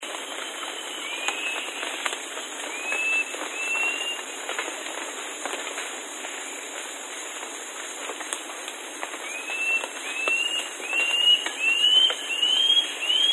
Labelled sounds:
Common Scale-backed Antbird (Willisornis poecilinotus)
- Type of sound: song
- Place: Pousada Rio Roosevelt, AM, Brazil
- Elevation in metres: 110
- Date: 2008-11-01 06:37